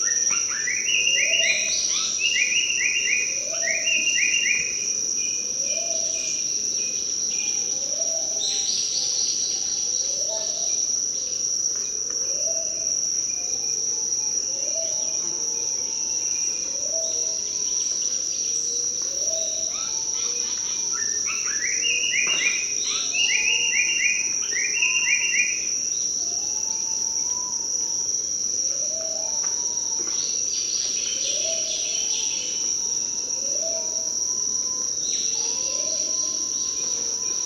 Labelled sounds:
Japanese Paradise Flycatcher (Terpsiphone atrocaudata)
- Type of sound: call, song
- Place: Orchid Island, Taiwan
- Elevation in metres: 60
- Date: 2020-04-21 07:00